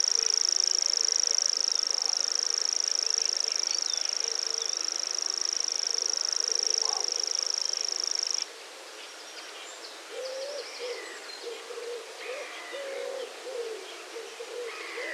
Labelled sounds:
Common Grasshopper Warbler (Locustella naevia)
- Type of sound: song